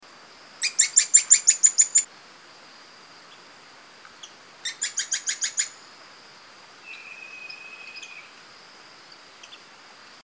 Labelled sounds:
Red-faced Spinetail (Cranioleuca erythrops)
- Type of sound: call
- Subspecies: rufigenis
- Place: San Gerardo Biological Station, Guanacaste, Costa Rica
- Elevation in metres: 1200
- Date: 2019-02-08